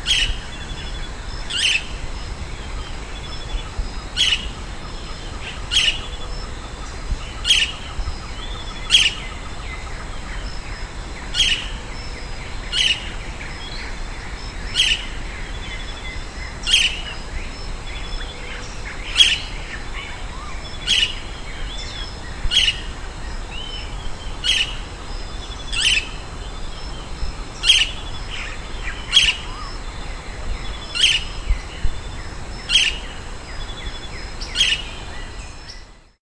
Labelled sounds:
Boat-billed Flycatcher (Megarynchus pitangua)
- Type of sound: dawn song